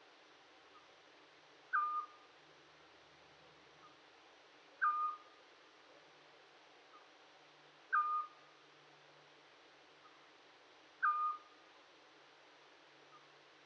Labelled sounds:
Eurasian Scops Owl (Otus scops)
- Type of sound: song